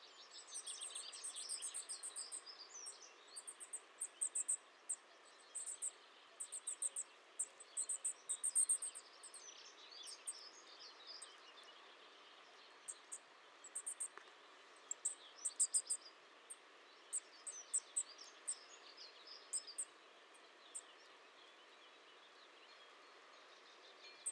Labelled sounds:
Goldcrest (Regulus regulus)
- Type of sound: alarm call, call, flight call, various calls
- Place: Le Reposoir, Haute-Savoie, Auvergne-Rhône-Alpes, France
- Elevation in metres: 1800
- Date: 2020-06-13 07:30